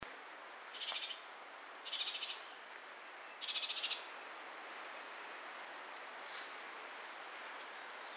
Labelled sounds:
Yellow-crowned Parakeet (Cyanoramphus auriceps)
- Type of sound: call
- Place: Gunn Lake Nature Trail, Fiordland National Park, Southland District, Southland, New Zealand
- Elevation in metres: 480
- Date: 2014-11-24 17:00
- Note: Natural vocalizations from one of a pair about 10m up in canopy of Nothofagus forest